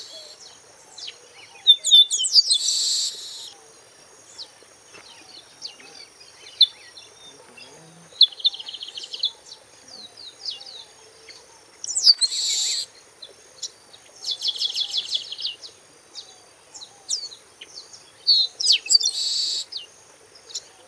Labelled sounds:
Chestnut-capped Blackbird (Chrysomus ruficapillus)